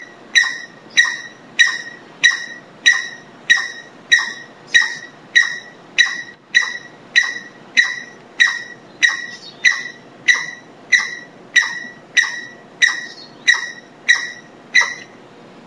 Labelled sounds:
Little Wood Rail (Aramides mangle)
- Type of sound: song
- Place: Comandatuba Island, Una, Bahia, Brazil
- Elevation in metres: 0
- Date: 2011-10-14
- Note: On mangrove area. 6 individuals near eating pieces of bread. I recorded by movie this rare scene. (